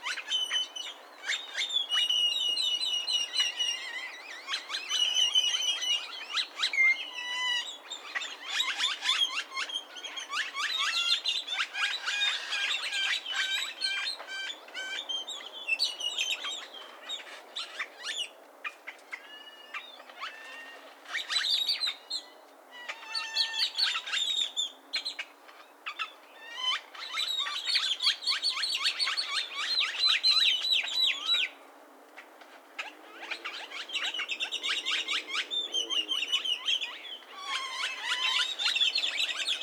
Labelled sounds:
Great-tailed Grackle (Quiscalus mexicanus)